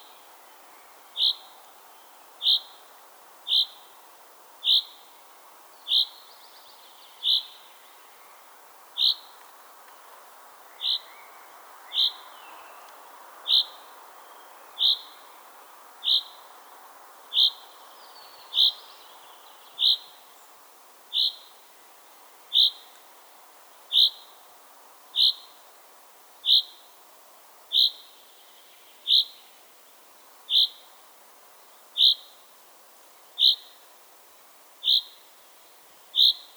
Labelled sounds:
Common Chaffinch (Fringilla coelebs)